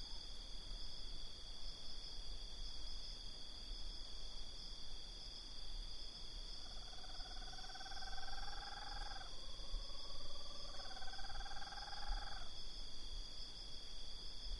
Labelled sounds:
West Peruvian Screech Owl (Megascops roboratus)
- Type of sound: begging call